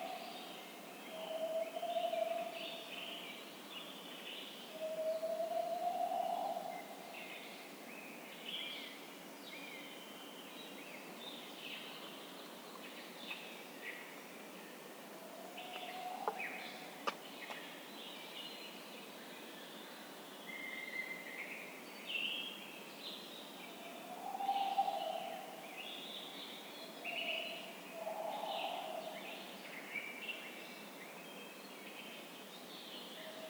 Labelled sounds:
Tawny Owl (Strix aluco)